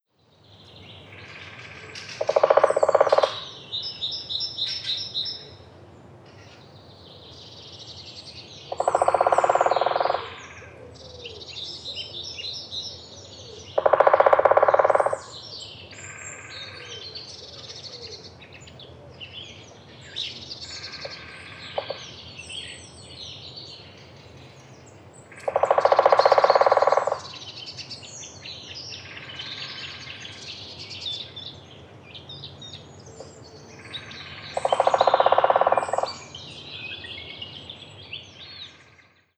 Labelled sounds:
White-backed Woodpecker (Dendrocopos leucotos)
- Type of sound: drumming
- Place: Umeå stad, Västerbottens län, Sweden
- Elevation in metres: 10
- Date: 2022-05-15 07:00
- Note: WBW drumming in an urban context. Drumming of LSW in background. Undisclosed locality, unattended recording